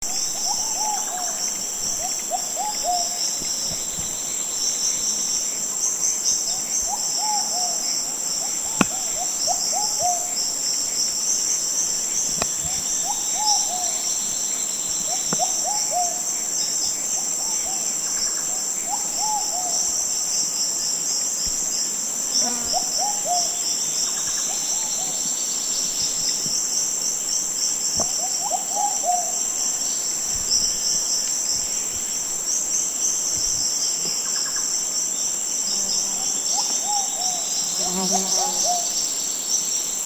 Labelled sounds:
Ruddy Pigeon (Patagioenas subvinacea)
- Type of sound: song
- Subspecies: recondita
- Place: Cujubim, Rondônia, Brazil
- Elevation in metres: 110
- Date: 2014-11-04 06:30
- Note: FCF1208 - Fonoteca Casa da Floresta